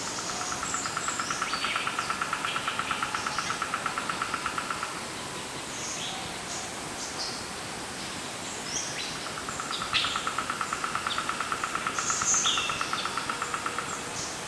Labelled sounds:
Speckled Piculet (Picumnus innominatus)
- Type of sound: drumming
- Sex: male
- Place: Chiang Mai, Amphoe Mueang Chiang Mai, Chang Wat Chiang Mai, Thailand
- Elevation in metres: 1100
- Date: 1983-02-05 11:00
- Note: One in forest above Wat Phra Tat at 1050m